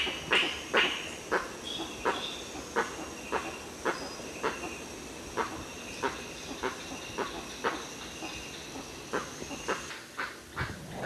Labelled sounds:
Rusty-margined Guan (Penelope superciliaris)